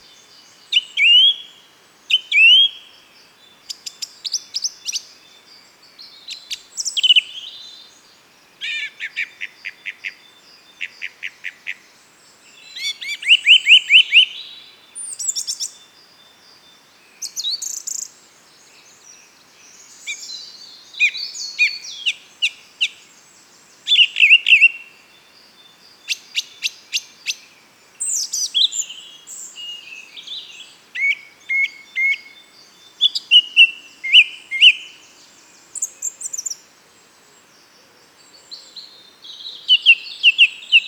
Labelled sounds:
Song Thrush (Turdus philomelos)
- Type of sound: song